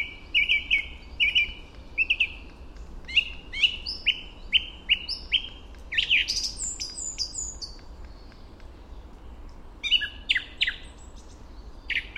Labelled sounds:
Song Thrush (Turdus philomelos)
- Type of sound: song